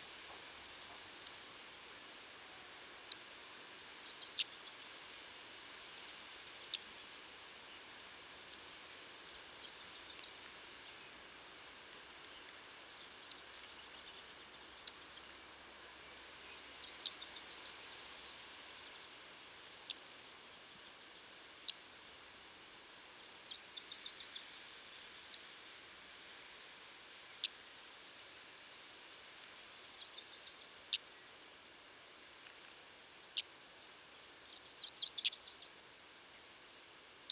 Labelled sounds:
Common Yellowthroat (Geothlypis trichas)
- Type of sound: alarm call